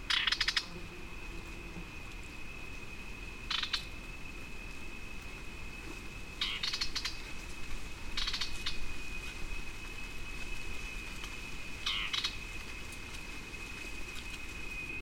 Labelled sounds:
Moustached Wren (Pheugopedius genibarbis)
- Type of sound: call